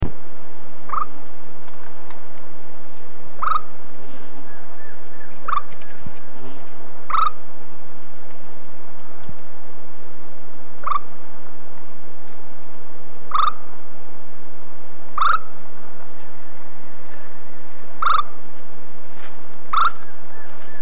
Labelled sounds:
Rufous-tailed Antthrush (Chamaeza ruficauda)
- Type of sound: call
- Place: Reserva Ecológica de Guapiaçu, RJ, Brazil
- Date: 2007-06-13 13:20